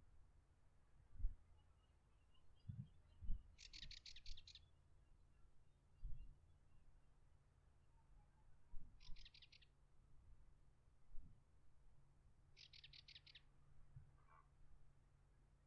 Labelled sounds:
Spectacled Warbler (Curruca conspicillata)